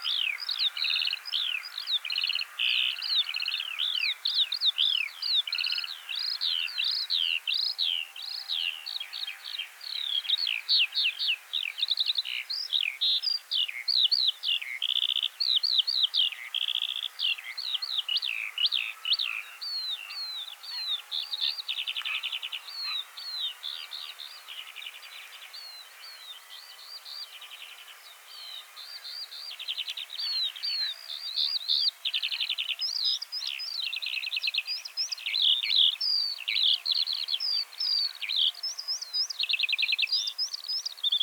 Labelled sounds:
Eurasian Skylark (Alauda arvensis)
- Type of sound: song